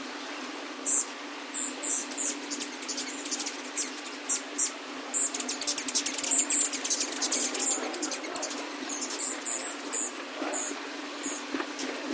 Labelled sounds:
Allen's Hummingbird (Selasphorus sasin)
- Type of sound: call